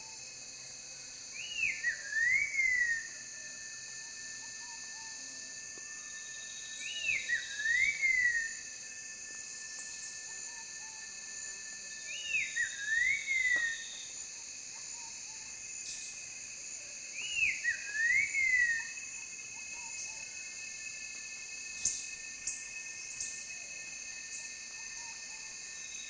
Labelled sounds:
Slate-colored Grosbeak (Saltator grossus)
- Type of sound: song
- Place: Saul, St Laurent Du Maroni, French Guiana
- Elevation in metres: 210
- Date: 2012-09-14 08:45
- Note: Distance to mic. 8m. Response to playback of own natural vocalisations